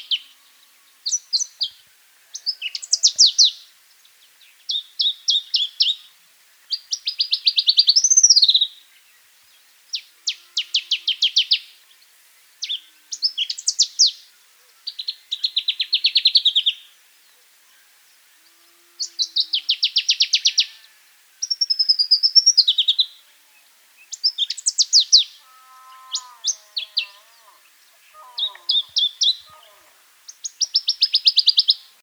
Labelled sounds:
Brown Woodland Warbler (Phylloscopus umbrovirens)
- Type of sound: song